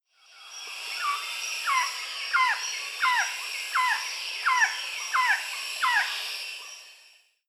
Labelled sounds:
Red-naped Trogon (Harpactes kasumba)
- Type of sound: song
- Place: nr. Lesan Protection Forest, Kabupaten Berau, Kalimantan Timur, Indonesia
- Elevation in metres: 90
- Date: 2019-07-16 17:00